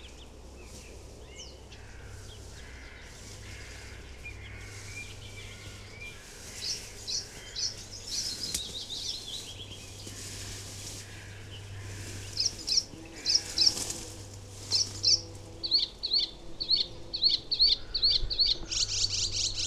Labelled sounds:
Icterine Warbler (Hippolais icterina)
- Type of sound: song